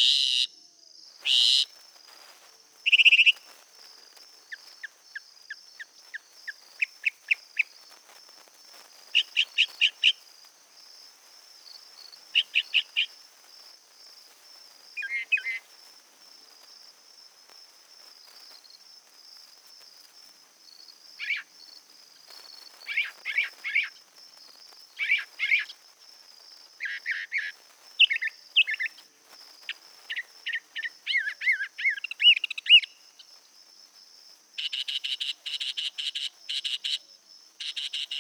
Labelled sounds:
Northern Mockingbird (Mimus polyglottos)